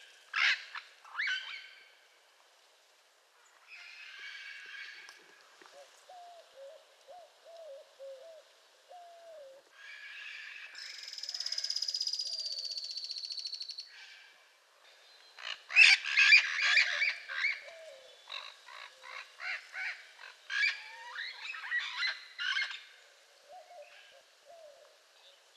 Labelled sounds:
White-striped Woodcreeper (Lepidocolaptes leucogaster)
- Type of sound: song